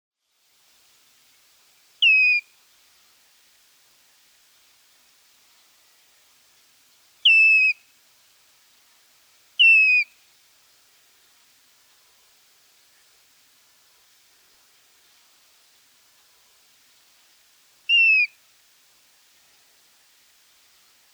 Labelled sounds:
Say's Phoebe (Sayornis saya)
- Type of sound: call
- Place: Bird and Butterfly Garden, Tijuana River Valley Regional Park, San Diego Co, California, United States
- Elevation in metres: 10
- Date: 2022-02-27 06:57